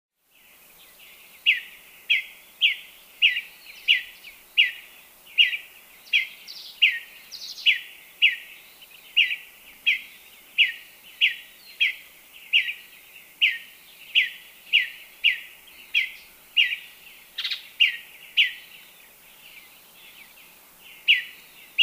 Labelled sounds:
Western Bluebird (Sialia mexicana)
- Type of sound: song
- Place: Mount Laguna, Desert View Rd, San Diego County, California, United States
- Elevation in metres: 1800
- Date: 2020-06-15 05:03
- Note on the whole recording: at dawn, landed and sang from tree for about a minute and then flew away